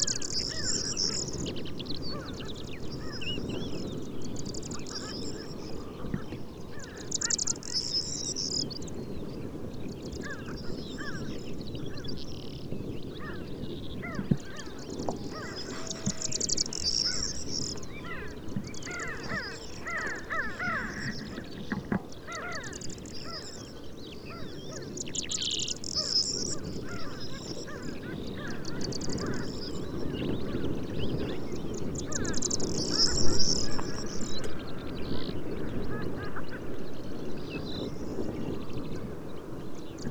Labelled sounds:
Pin-tailed Sandgrouse (Pterocles alchata)
- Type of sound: flight call